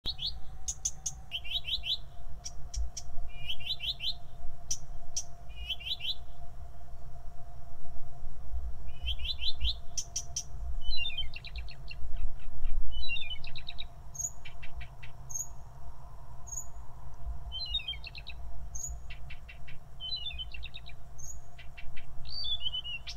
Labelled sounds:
Blyth's Reed Warbler (Acrocephalus dumetorum)
- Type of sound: imitation, song
- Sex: male
- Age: adult
- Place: Vaki, Põhja-Pärnumaa Rural Municipality, Pärnu maakond, Estonia
- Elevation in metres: 40
- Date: 2021-06-12 01:00
- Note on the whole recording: Cleaned audio from self made noise and sometimes shortened pauses. Used Tascam DR-05x to record this with barabol what has Videomic Me mic attached to my Tascam. This BRW called Domi sang in a tree near a water cleaning area a bit outside borough. Very happy sounding one!